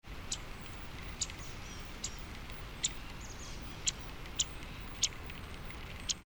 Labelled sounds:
Townsend's Warbler (Setophaga townsendi)
- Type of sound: call
- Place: Matlock-Brady Rd, Grays Harbor Co., WA, United States
- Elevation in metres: 52
- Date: 2009-12-13 10:00